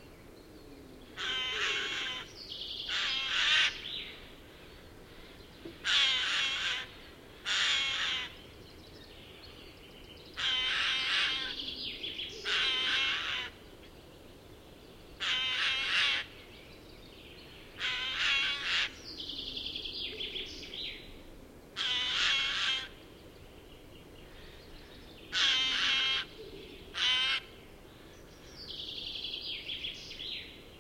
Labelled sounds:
Eurasian Jay (Garrulus glandarius)
- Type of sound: call